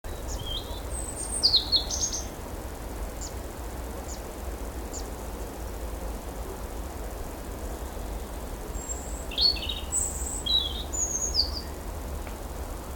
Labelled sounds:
European Robin (Erithacus rubecula)
- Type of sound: song
- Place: Parque Florestal de Monsanto, Lisboa, Portugal
- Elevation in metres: 170
- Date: 2021-03-20 16:00